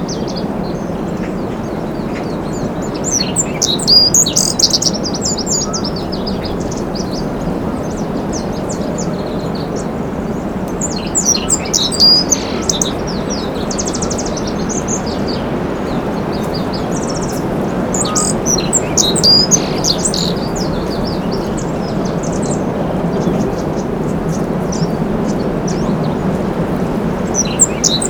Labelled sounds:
Black-faced Bunting (Emberiza spodocephala)
- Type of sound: song